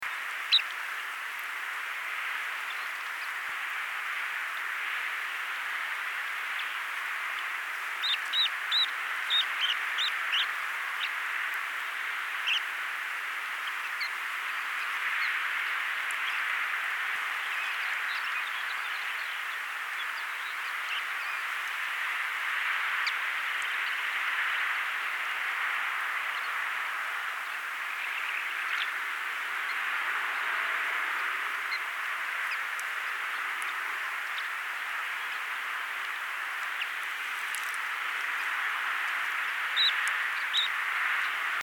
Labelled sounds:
Western Sandpiper (Calidris mauri)
- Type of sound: call
- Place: Safety Sound, Nome Census Area, Alaska, United States
- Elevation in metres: 0
- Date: 2015-05-31 16:24